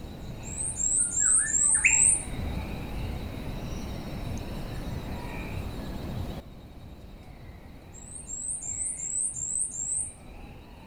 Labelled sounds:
Fawn-breasted Tanager (Pipraeidea melanonota)